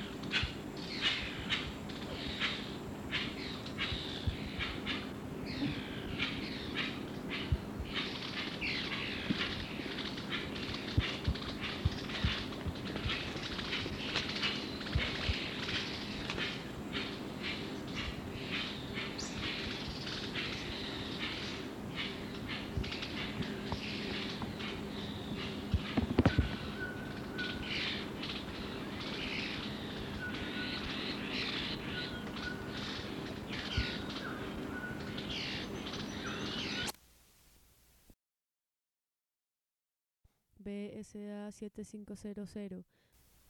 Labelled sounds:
Grey-winged Trumpeter (Psophia crepitans)